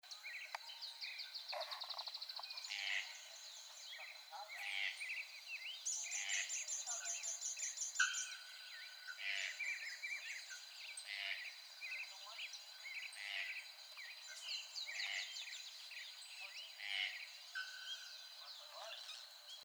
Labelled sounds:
Green-billed Toucan (Ramphastos dicolorus)
- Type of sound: song
- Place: São Luiz do Paraitinga, São Paulo, Brazil
- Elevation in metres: 1000
- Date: 2011-11-13 10:30